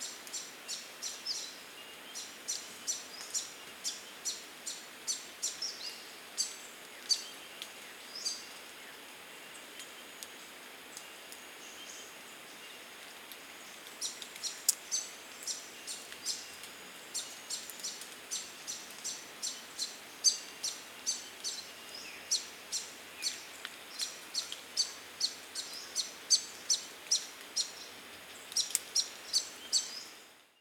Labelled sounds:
Grey Fantail (Rhipidura albiscapa)
- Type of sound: call